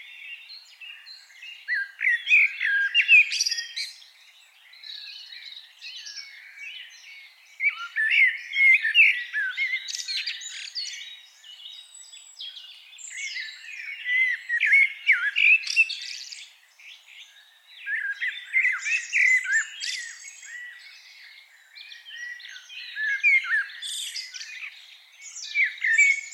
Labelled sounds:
Common Blackbird (Turdus merula)
- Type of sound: song